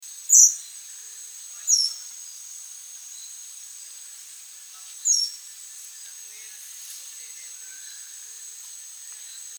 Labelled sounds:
Pale-bellied Hermit (Phaethornis anthophilus)
- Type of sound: call
- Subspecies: anthophilus
- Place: Cerro Pirre (lower), Panama
- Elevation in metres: 90
- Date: 2016-12-11